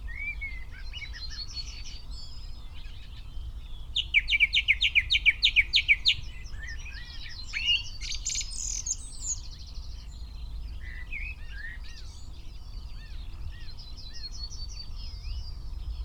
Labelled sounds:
Song Thrush (Turdus philomelos)
- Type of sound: song